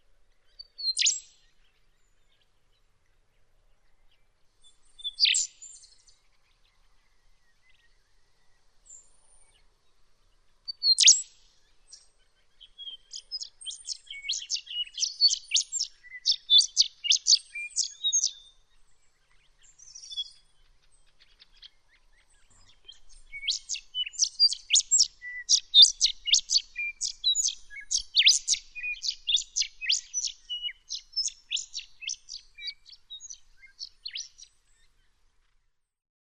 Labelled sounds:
Rufous Songlark (Cincloramphus mathewsi)
- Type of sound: song